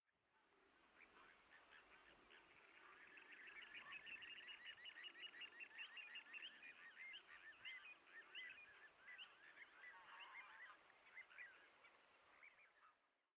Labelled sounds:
Little Ringed Plover (Charadrius dubius)
- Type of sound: call, song
- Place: Polder Blokland, Montfoort, Utrecht, Netherlands
- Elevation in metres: 0
- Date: 2022-03-30 20:00